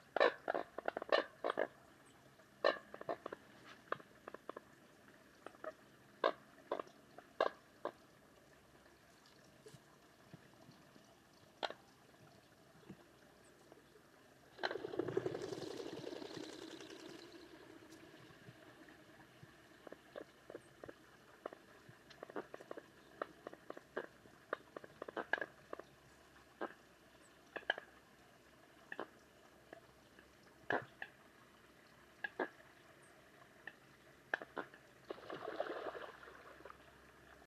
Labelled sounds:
American Coot (Fulica americana)
- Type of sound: call